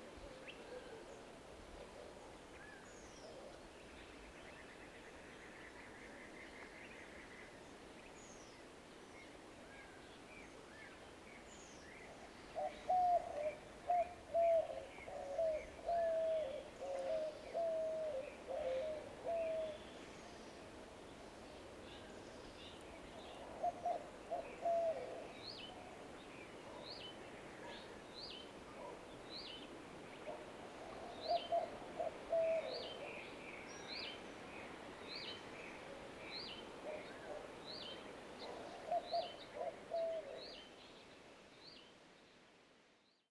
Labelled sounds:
White-winged Dove (Zenaida asiatica)
- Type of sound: call